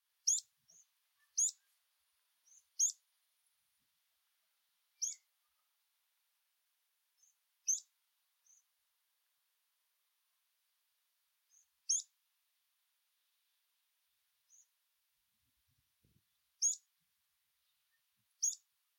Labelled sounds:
European Rock Pipit (Anthus petrosus)
- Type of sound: call
- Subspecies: petrosus
- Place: Port Eynon, Gower, Wales, United Kingdom
- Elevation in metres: 0
- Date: 2016-07-31 09:00
- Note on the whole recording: Adult calling (alarming?) accompanied by min. 2 juvs. (begging in background, softer calls)